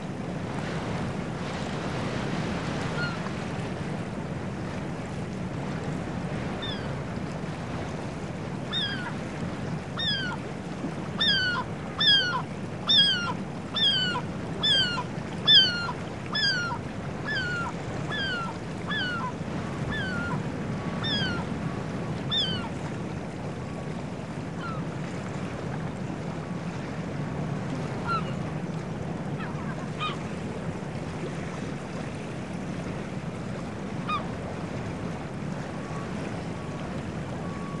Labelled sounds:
European Herring Gull (Larus argentatus)
- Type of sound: flight call
- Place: Barleycove, County Cork, Ireland
- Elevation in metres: 0
- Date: 2022-11-23 07:30